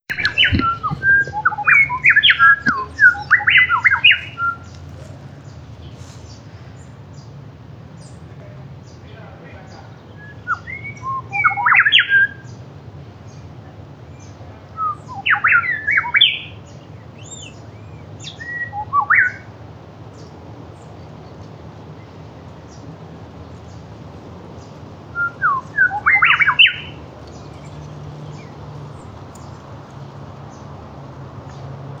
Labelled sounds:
Whiskered Wren (Pheugopedius mystacalis)
- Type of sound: duet
- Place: San Antonio De Los Altos (near Parroquia Macarao), Municipio Los Salias, Miranda, Venezuela
- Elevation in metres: 1600
- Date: 2023-12-14 10:00